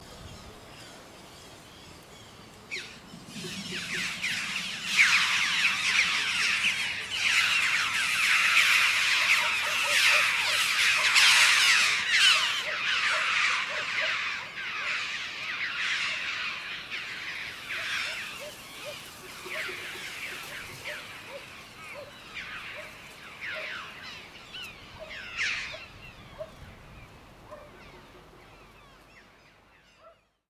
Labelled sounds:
Red-billed Chough (Pyrrhocorax pyrrhocorax)
- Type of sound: flight call
- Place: Lescun, Pyrénées-Atlantiques, Nouvelle-Aquitaine, France
- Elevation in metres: 850
- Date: 2020-07-24 16:00